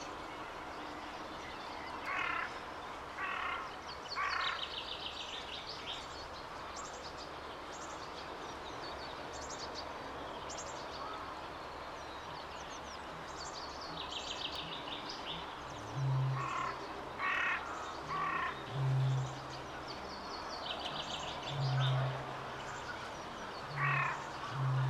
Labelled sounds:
Sedge Warbler (Acrocephalus schoenobaenus)